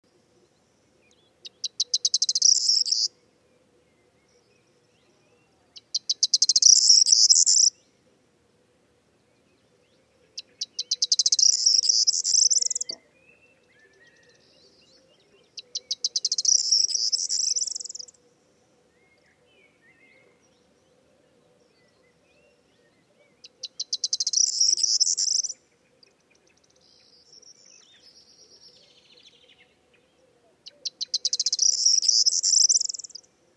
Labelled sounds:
Corn Bunting (Emberiza calandra)
- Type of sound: song
- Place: Monroy, Cáceres, Spain
- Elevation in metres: 400
- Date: 2010-03-27 20:15